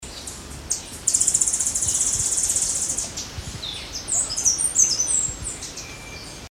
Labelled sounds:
Rufous-throated Tanager (Ixothraupis rufigula)
- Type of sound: call
- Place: Pichincha: Reserva Sacha Guatusa, Ecuador
- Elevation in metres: 940
- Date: 2021-04-25 08:03